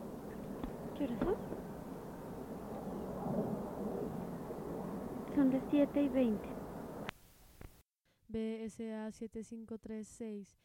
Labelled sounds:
Apolinar's Wren (Cistothorus apolinari)
- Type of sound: song